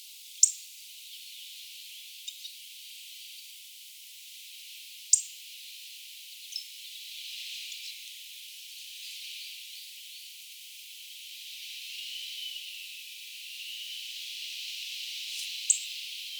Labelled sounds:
Hawfinch (Coccothraustes coccothraustes)
- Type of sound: call
- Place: Rechka Mishiha village at Baikal Ringing Station, Tankhoy, Irkutsk, Russian Federation
- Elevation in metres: 461
- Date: 2018-05-26 15:54